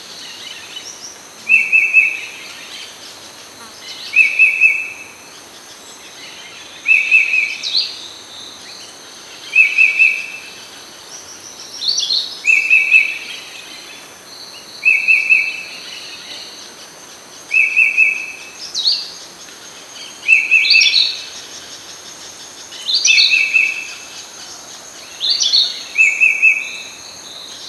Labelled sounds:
Green Shrike-Vireo (Vireolanius pulchellus)
- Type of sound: song